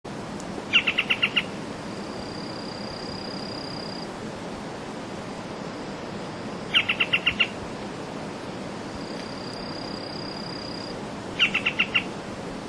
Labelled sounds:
White-crowned Tapaculo (Scytalopus atratus)
- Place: Suiza, Manu Road, Peru
- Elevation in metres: 1840
- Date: 2006-04-29 17:00
- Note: originally posted as S.bolivianus. changed to S.atratus Peruvian type after discussion in forum and in keeping with other recordings from the Manu road